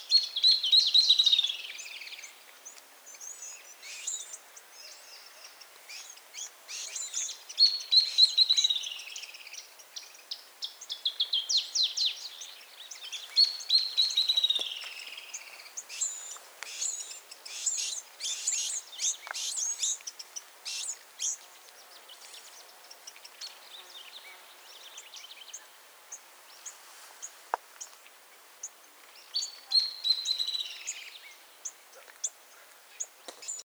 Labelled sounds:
Plain-tailed Warbling Finch (Microspingus alticola)
- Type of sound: song